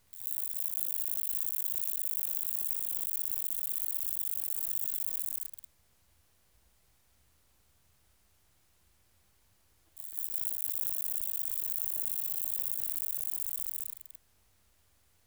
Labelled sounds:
Long-winged Conehead (Conocephalus fuscus)
- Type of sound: calling song